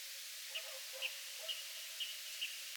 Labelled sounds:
Water Rail (Rallus aquaticus)
- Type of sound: nocturnal flight call
- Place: Tingsryd Municipality, Kronobergs län, Sweden
- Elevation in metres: 180
- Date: 2023-04-23 03:00